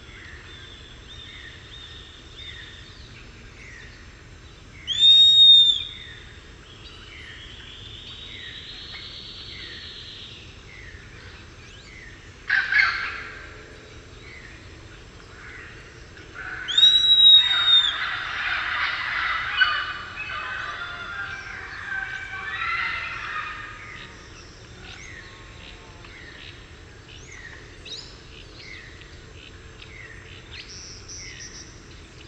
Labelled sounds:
Short-tailed Hawk (Buteo brachyurus)
- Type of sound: song